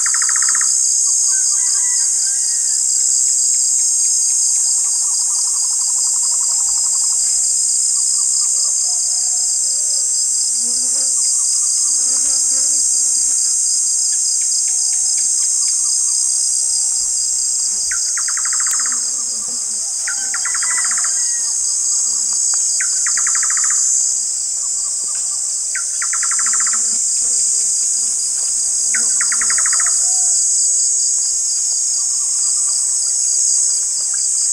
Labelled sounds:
Madagascar Nightjar (Caprimulgus madagascariensis)
- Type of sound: song